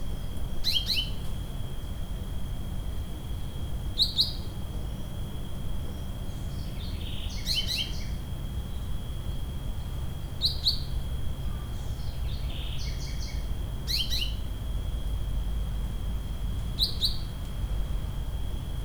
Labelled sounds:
Violaceous Euphonia (Euphonia violacea)
- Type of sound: call
- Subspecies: aurantiicollis
- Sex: male
- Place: Parque da Cidade, Niterói, Rio de Janeiro, Brazil
- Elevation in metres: 260
- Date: 2019-09-10 08:10